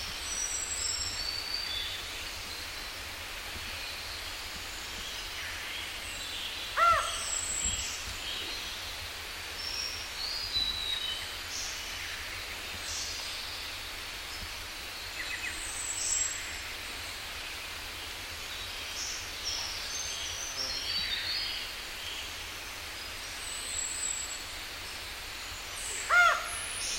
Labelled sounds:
Spot-tailed Sparrowhawk (Accipiter trinotatus)
- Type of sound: call